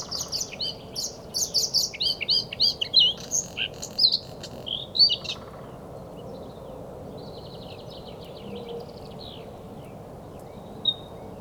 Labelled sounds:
Bluethroat (Luscinia svecica)
- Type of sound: song